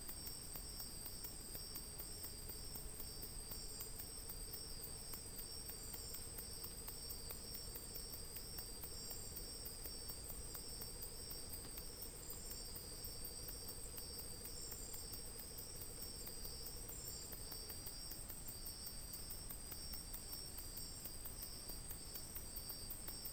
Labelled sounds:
Marbled Frogmouth (Podargus ocellatus)
- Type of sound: call